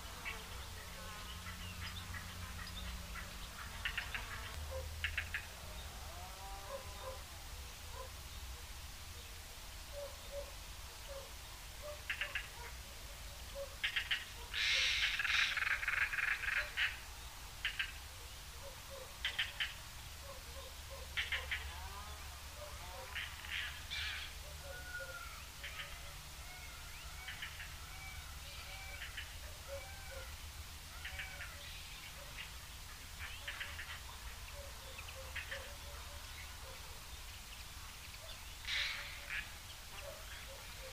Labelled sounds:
European Roller (Coracias garrulus)
- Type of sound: call